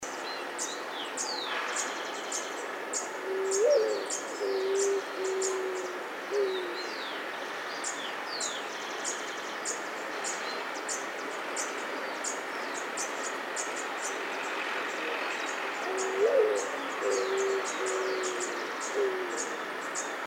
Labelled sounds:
Eared Dove (Zenaida auriculata)
- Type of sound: song
- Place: Puembo, Distrito Metropolitano de Quito, Pichincha, Ecuador
- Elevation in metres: 2500
- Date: 2016-02-21 08:00
- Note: Natural vocalizations from an unseen bird about 3m up in small tree on hotel grounds